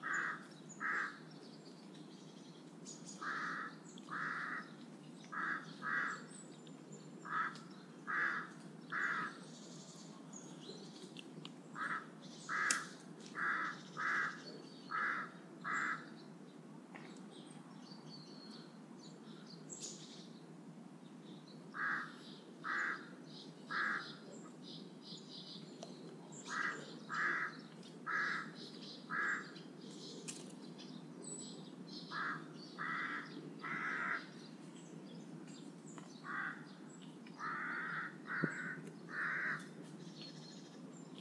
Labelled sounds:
Carrion Crow (Corvus corone)